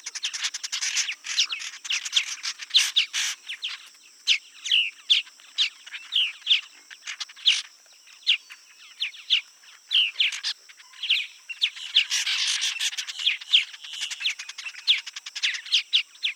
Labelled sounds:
Purple Martin (Progne subis)
- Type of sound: call